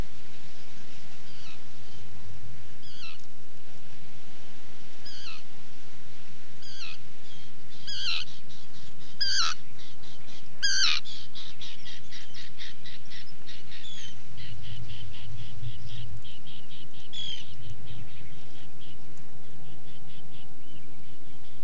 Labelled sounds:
Common Tern (Sterna hirundo)
- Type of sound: flight call
- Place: Carne, Wexford, County Wexford, Ireland
- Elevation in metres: 0
- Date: 2022-07-20 07:30